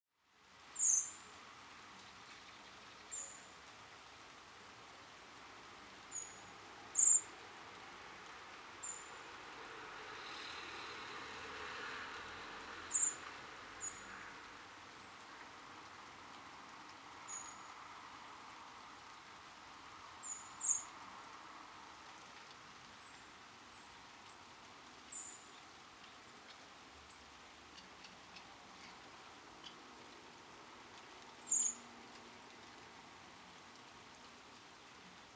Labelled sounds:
Common Blackbird (Turdus merula)
- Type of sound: call
- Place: Cordes-sur-Ciel, Tarn, Occitanie, France
- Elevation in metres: 280
- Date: 2022-11-21 07:35
- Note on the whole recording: High-pass filtered. ls14 + stereo em272 module